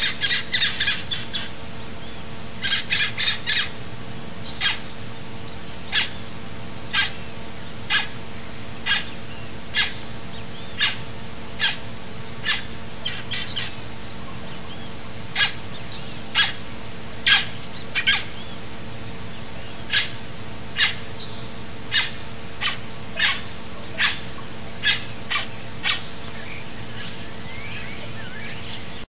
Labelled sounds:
Scarlet-throated Tanager (Compsothraupis loricata)